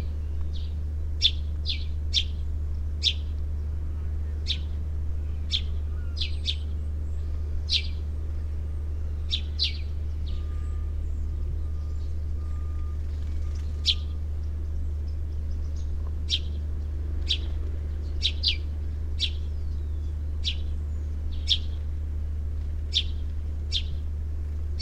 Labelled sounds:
Eurasian Tree Sparrow (Passer montanus)
- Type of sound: call